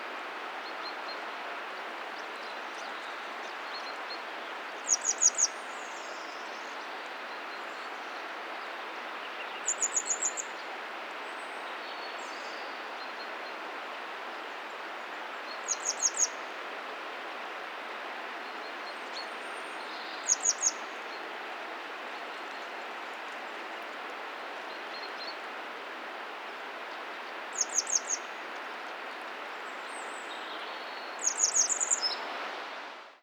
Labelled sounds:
Grey Wagtail (Motacilla cinerea)
- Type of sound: song